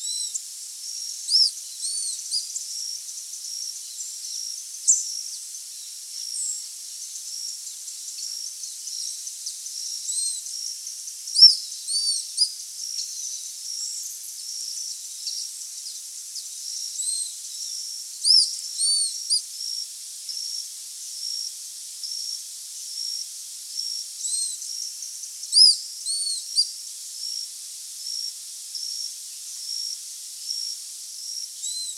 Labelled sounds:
Rufous-thighed Kite (Harpagus diodon)
- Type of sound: call